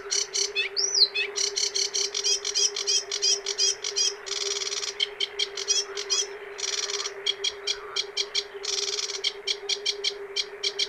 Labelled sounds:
Sedge Warbler (Acrocephalus schoenobaenus)
- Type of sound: song